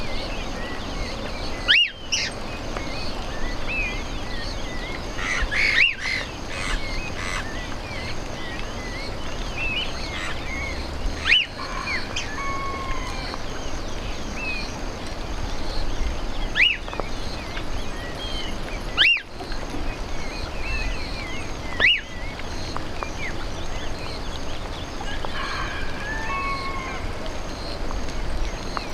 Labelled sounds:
Lesser Elaenia (Elaenia chiriquensis)